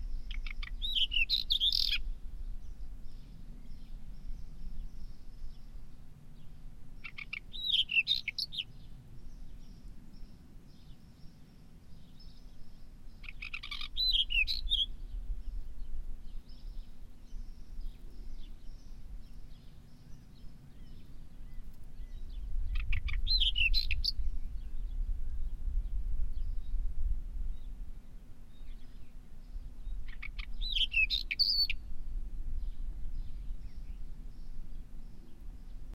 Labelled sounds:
Black Wheatear (Oenanthe leucura)
- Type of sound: song